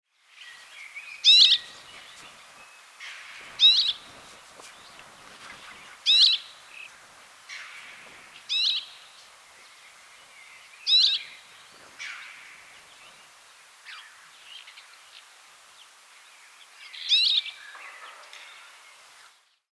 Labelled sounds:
Rock Sparrow (Petronia petronia)
- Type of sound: call
- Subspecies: barbara
- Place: Oukaimeden, Morocco
- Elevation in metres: 2600
- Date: 2014-03-14 7:00